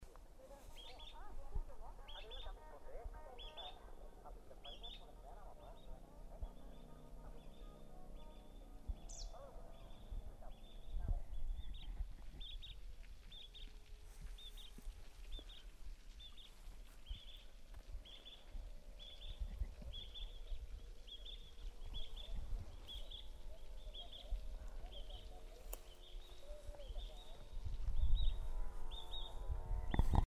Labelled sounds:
Painted Bush Quail (Perdicula erythrorhyncha)
- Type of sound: call
- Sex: female
- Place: Dindigul, Tamil Nadu, India
- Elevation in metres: 1500
- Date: 2018-01-18 06:30